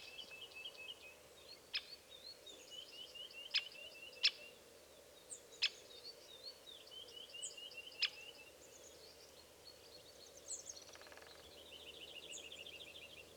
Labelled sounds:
Great Spotted Woodpecker (Dendrocopos major)